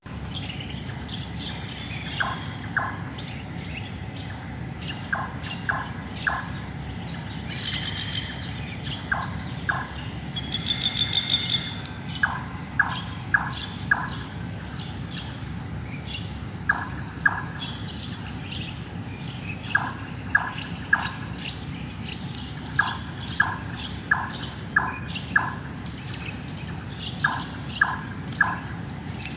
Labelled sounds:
Large-tailed Nightjar (Caprimulgus macrurus)
- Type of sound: song
- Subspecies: schlegelii
- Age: adult
- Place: Charles Darwin University, Darwin Municipality, Northern Territory, Australia
- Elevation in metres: 10
- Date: 2021-04-26 06:10
- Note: typical 'chop chop chop' song; same call heard faintly in background